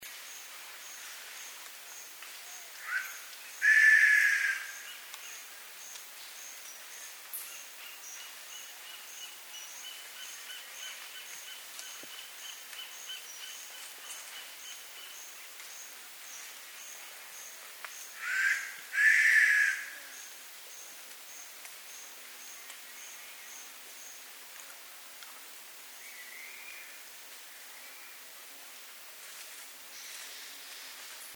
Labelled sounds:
Golden-green Woodpecker (Piculus chrysochloros)
- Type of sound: song
- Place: PN Jau, State of Amazonas, Brazil
- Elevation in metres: 30
- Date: 2015-09-13 09:00
- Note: Response to playback from one of a pair that were perched about 7-10m up in subcanopy of chavascal (short-stature igapo-like forest) the floor of which was just being exposed by the receding river. Simultaneously being recorded by Bret Whitney